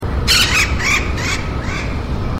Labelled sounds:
Red-bellied Macaw (Orthopsittaca manilatus)
- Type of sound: song
- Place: Goiânia, Goiás., Brazil
- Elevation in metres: 720
- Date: 2009-09-18 07:00
- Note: Praça 132 - C - Setor Sul - Região central de Goiânia - Casal voando isolados vindos do leste e dirigindo para a reserva de buritís(Mauricia flexuosa) do clube dos sargentos de Goiás onde sempre se nidificam